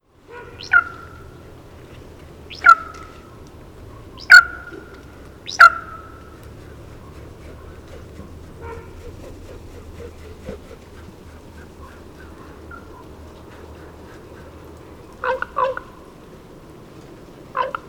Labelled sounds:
Northern Raven (Corvus corax)
- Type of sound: call
- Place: Mount Work, Vancouver Island, British Columbia, Canada
- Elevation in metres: 440
- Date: 2012-12-27 12:30
- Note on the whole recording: Wide range of vocalizations from ~20 ravens gathered around Mount Work summit, flying, chasing, barrel-rolling, and perching on Douglas-fir snags. Recording is a series of separate cuts, all recorded within a two hour timespan. Cuts are separated by brief silent intervals in the track. Bill-snapping and associated guttural sounds (such as after 8:50 and 4:00) are from several birds perched close together and preening. A remarkably high vocalization is at 10:28